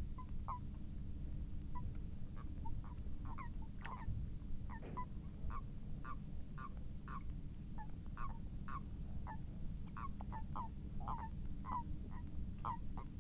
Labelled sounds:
Common Toad (Bufo bufo)
- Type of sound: advertisement call